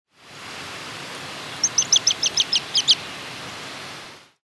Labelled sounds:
Sanderling (Calidris alba)
- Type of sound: call
- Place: Jetty Park, Port Canaveral, Florida, United States
- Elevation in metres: 0
- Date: 2017-09-13 07:32
- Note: aggressively chasing another Sanderling from seaweed patch